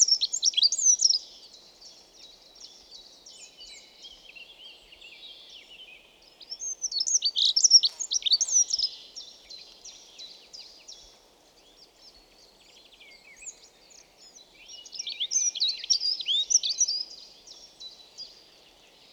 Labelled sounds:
Dunnock (Prunella modularis)
- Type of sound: song